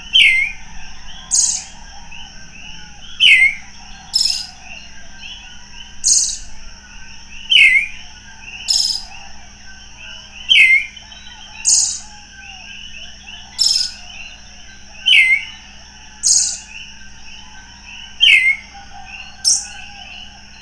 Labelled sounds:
Red-legged Thrush (Turdus plumbeus)
- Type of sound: song